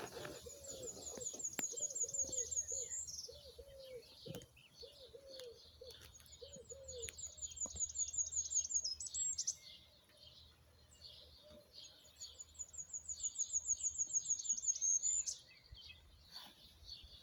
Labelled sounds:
Goldcrest (Regulus regulus)
- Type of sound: song